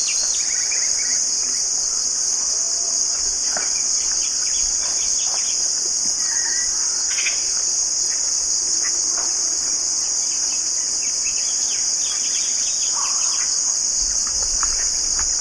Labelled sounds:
Moluccan Cuckooshrike (Coracina atriceps)